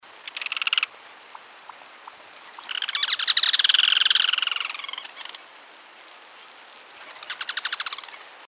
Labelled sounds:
Yellow-chinned Spinetail (Certhiaxis cinnamomeus)
- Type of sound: call, duet
- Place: Serra do Ouro, Estação Ecológica de Murici, Murici, Alagoas, Brazil
- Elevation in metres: 220
- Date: 2002-10-07 10:21
- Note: DCB 425-5e